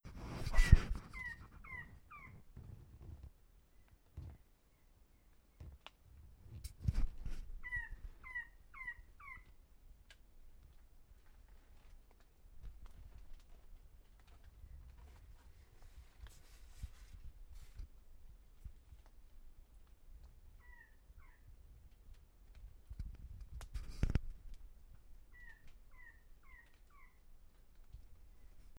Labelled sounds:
Uniform Antshrike (Thamnophilus unicolor)
- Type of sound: song
- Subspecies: grandior
- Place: trail to tepui above Yankuam lodge, Nangaritza, Zamora Chinchipe, Ecuador
- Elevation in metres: 1500
- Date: 2009-04-15 10:30